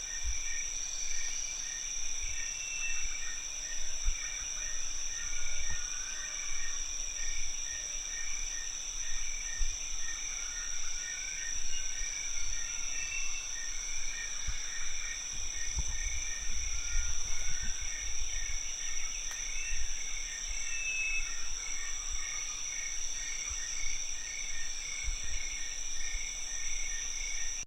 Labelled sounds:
Pale-breasted Illadopsis (Illadopsis rufipennis)
- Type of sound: call